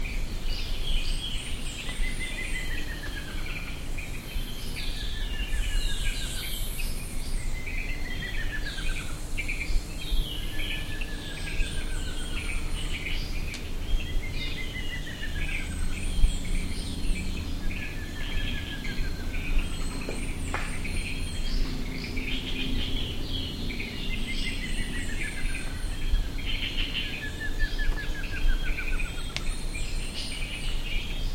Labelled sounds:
Plain Antvireo (Dysithamnus mentalis)
- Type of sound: song
- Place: Ocaña, Agua de la Virgen, Cerro de la virgen, Norte de Santander, Colombia
- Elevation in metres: 1600
- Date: 2005-07-31 5:39